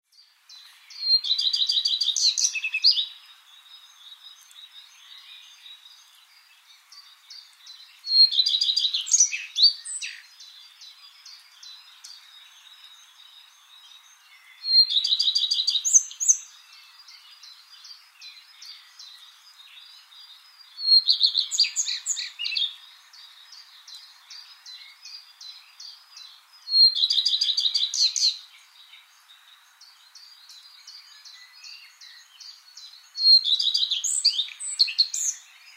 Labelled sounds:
Common Redstart (Phoenicurus phoenicurus)
- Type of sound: Song
- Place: Oude Rijs, Meijendel, Wassenaar, ZH, Netherlands
- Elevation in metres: 5
- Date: 2012-05-14 05:10
- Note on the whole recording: In the end he moves to another tree. [52.116, 4.339]